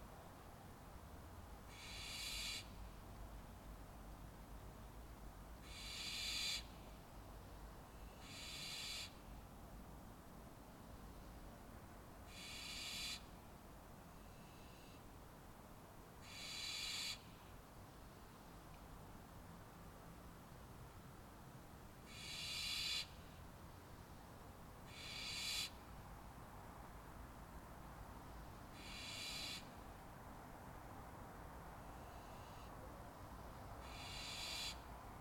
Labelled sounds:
Western Barn Owl (Tyto alba)